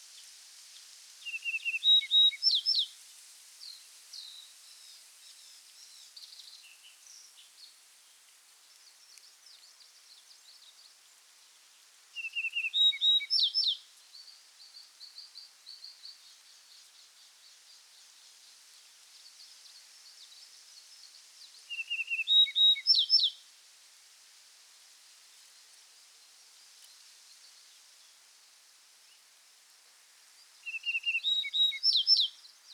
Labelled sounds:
Bluethroat (Luscinia svecica)
- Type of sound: song